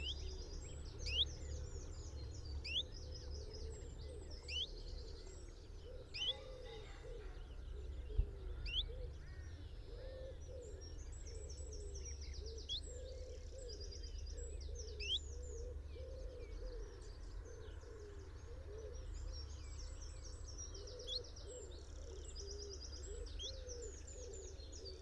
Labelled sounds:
Common Chiffchaff (Phylloscopus collybita)
- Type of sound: call, song
- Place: Ryedale District (near Helperthorpe), North Yorkshire, England, United Kingdom
- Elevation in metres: 80
- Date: 2017-04-14 07:05